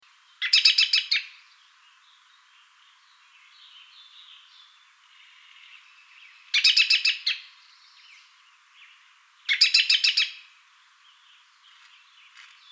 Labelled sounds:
American Robin (Turdus migratorius)
- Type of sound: call
- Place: Routt County, Colorado, United States
- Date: 2007-06-19 19:40